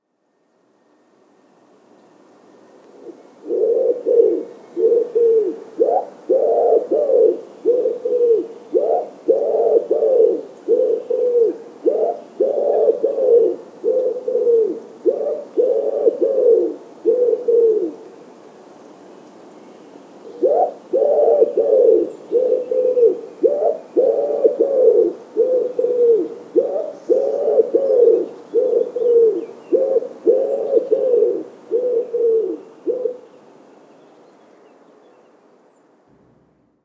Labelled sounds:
Common Wood Pigeon (Columba palumbus)
- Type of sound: song
- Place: Arnhem, Arnhem, Gelderland, Netherlands
- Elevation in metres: 10
- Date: 2019-07-17 05:29